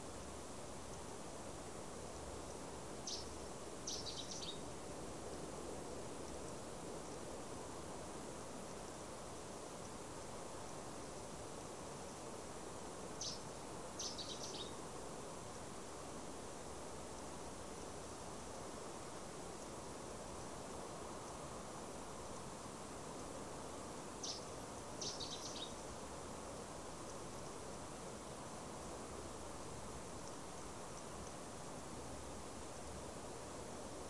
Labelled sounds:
Cetti's Warbler (Cettia cetti)
- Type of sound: song